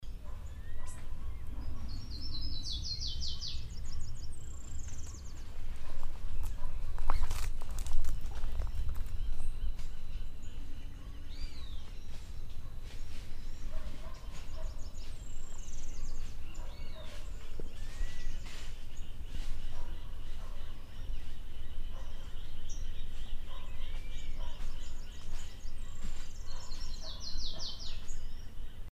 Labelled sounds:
Flavescent Warbler (Myiothlypis flaveola)
- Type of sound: song
- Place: Finca Ramírez, vereda Ayacucho, San Cayetano, Norte de Santander, Colombia
- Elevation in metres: 550
- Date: 2009-12-19 08:00
- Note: BSA 756